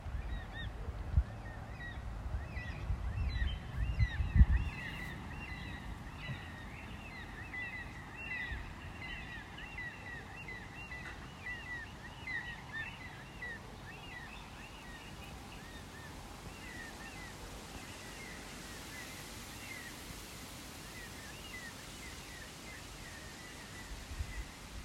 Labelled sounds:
Carnaby's Black Cockatoo (Zanda latirostris)
- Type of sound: flight call
- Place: Narrogin, WA, Australia
- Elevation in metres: 360
- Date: 2024-01-26 07:00